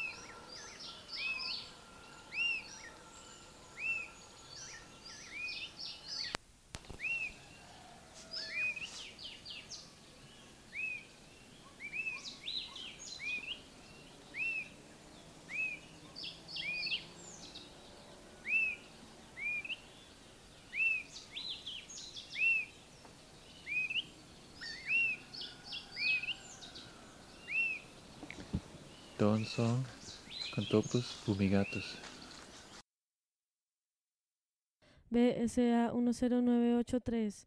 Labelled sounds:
Smoke-colored Pewee (Contopus fumigatus)
- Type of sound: song